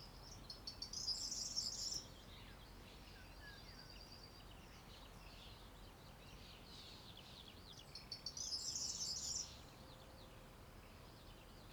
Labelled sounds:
Corn Bunting (Emberiza calandra)
- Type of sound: song